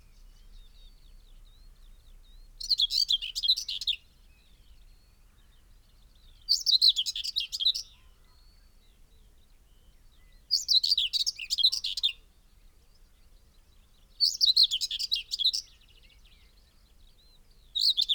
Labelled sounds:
Common Whitethroat (Curruca communis)
- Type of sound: song